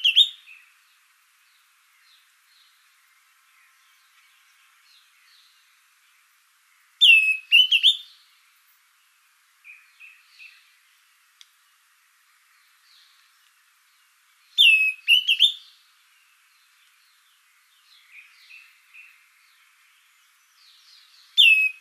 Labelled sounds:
Greenish Schiffornis (Schiffornis virescens)
- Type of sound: song